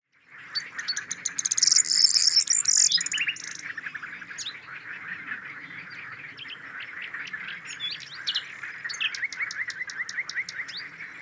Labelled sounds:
Corn Bunting (Emberiza calandra)
- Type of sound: song
- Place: Saint-Froult, Charente-Maritime, Nouvelle-Aquitaine, France
- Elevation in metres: 0
- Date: 2024-04-06 17:25
- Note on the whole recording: Same bird as XC894225 High-pass filtered. mixpre3 + 53cm MS parabolic